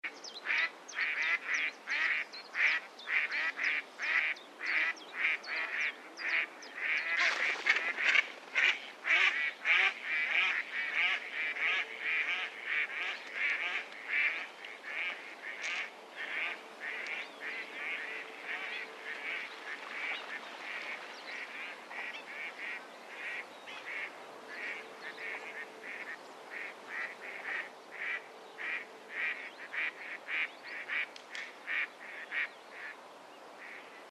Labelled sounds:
Mallard (Anas platyrhynchos)
- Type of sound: alarm call
- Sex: female
- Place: corredor del guadaíra, sevilla, andalucía, Spain
- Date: 2015-03-07
- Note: Various agitated females. River with many trees and principally tamarix. Varias hembras agitadas sin que supiéramos la razón, tal vez fuera por nosotros. Un arroyo con algunos árboles variados, hábitat bastante degradado en los alrededores pero con un buen tarajal